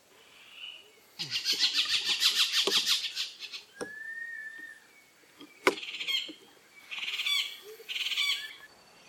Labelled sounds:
Yellow-tufted Woodpecker (Melanerpes cruentatus)
- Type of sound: song
- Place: Sinop, Mato Grosso, Estrada Clotilde, Brazil
- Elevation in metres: 380
- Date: 2022-09-17 7:11